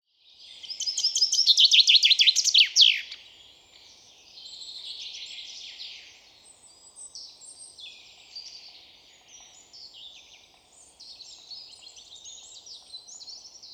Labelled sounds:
Common Chaffinch (Fringilla coelebs)
- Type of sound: song
- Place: Niepołomice Forest, Wieliczka County, Lesser Poland Voivodeship, Poland
- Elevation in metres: 200
- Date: 2024-03-31 10:35